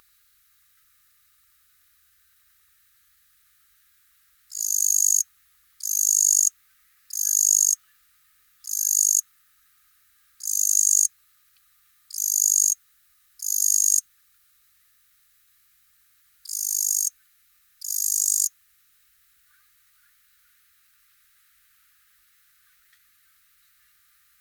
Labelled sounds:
Upland Green Bush-cricket (Tettigonia cantans)
- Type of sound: calling song
- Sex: male
- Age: adult
- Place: Sofija, Umg. Rila-Kloster (23° 14' E, 42° 8' N), elev. 800 m, coll. K.-G. & M. Heller, location: loc_HEL01027, Bulgaria
- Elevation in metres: 800
- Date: 2001-07-30 22:00
- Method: studio recording
- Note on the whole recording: original filename: TTCA0104.wav, aufgenommen in Igoumenitsa